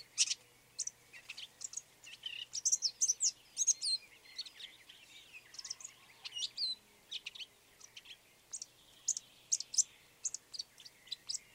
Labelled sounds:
Red-backed Shrike (Lanius collurio)